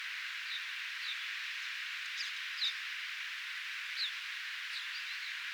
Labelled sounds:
Eurasian Siskin (Spinus spinus)
- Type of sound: call
- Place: Baikal Ringing Station, Tankhoy, Irkutsk, Russian Federation
- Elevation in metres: 440
- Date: 2018-05-25 06:24